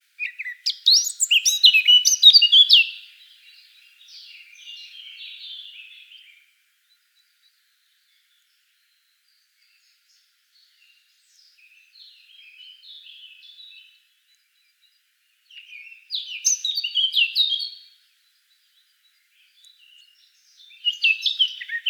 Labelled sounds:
Eurasian Blackcap (Sylvia atricapilla)
- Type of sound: song
- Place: Augsburg, Bavarian Swabia, Bavaria, Germany
- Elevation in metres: 500
- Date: 2013-05-15 08:00